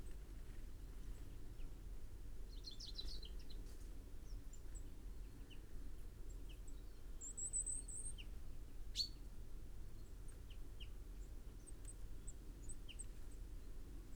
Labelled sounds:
Common Chaffinch (Fringilla coelebs)
- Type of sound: call, song
- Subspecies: coelebs
- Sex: male
- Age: adult
- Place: Ryedale District (near Helperthorpe), North Yorkshire, England, United Kingdom
- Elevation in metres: 80
- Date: 2022-09-24 08:13